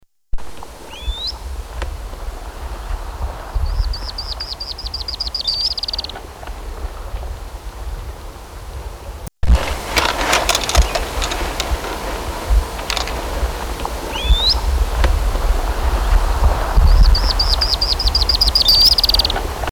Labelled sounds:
Scribble-tailed Canastero (Asthenes maculicauda)
- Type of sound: call, song
- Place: Parque Nacional Manu, near Acjanaco Guard Station, Cusco, Peru
- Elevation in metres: 3355
- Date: 2004-06-08 08:20
- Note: Two pairs